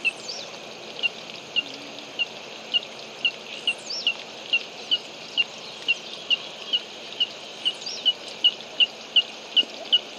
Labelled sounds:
Paint-billed Crake (Neocrex erythrops)
- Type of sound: song